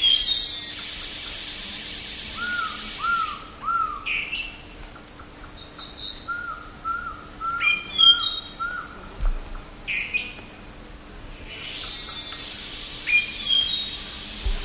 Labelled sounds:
Lawrence's Thrush (Turdus lawrencii)